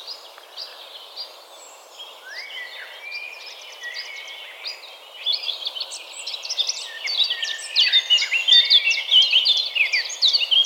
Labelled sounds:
Eurasian Blackcap (Sylvia atricapilla)
- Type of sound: song